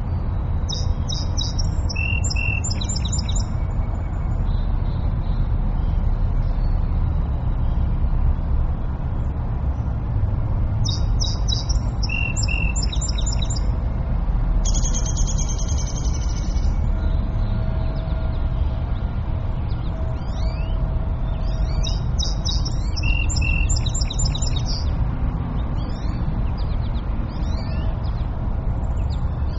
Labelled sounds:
Song Sparrow (Melospiza melodia)
- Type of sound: song